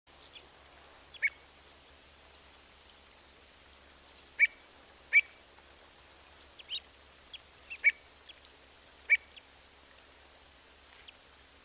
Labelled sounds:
Pied Avocet (Recurvirostra avosetta)
- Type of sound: call
- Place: salinas de bonanza, sanlúcar de barrameda, cádiz, andalucía, Spain
- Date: 2016-08-07